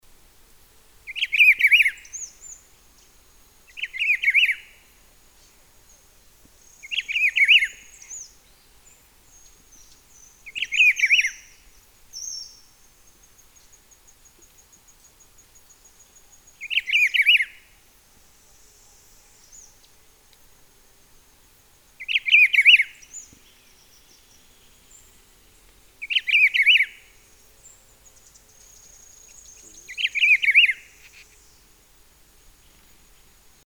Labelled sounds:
Rufous-browed Peppershrike (Cyclarhis gujanensis)
- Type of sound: call, song
- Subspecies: cearensis
- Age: adult
- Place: Road to Remanso, Lençóis, Chapada Diamantina, BA, Brazil
- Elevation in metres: 480
- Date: 2020-08-24 07:30